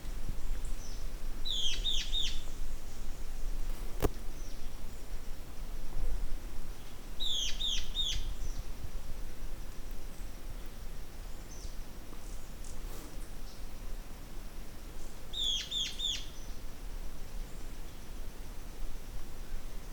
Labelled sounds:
Euler's Flycatcher (Lathrotriccus euleri)
- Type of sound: call
- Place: Brasópolis, Brasópolis, Minas Gerais, Brazil
- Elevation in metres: 1600
- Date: 2015-07-20 16:30